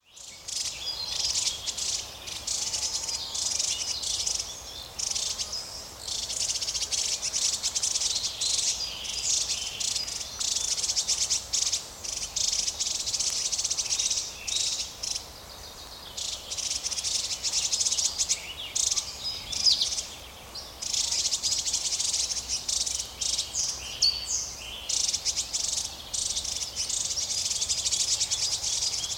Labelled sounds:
Coal Tit (Periparus ater)
- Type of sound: call
- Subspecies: ledouci
- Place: Djimla, Jijel Province, Algeria
- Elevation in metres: 1070
- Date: 2018-06-02 10:10
- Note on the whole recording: The song sounded regular, but this is a very strange call for a Coal Tit